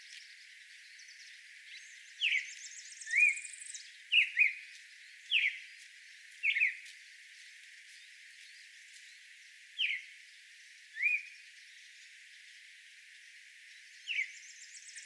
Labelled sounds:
Red-crested Cardinal (Paroaria coronata)
- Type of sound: song